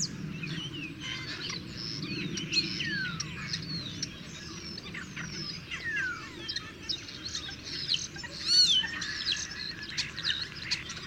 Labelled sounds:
Common Starling (Sturnus vulgaris)